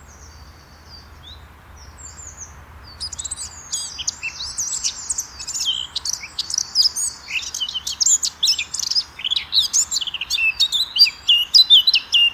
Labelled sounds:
Eurasian Blackcap (Sylvia atricapilla)
- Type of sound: song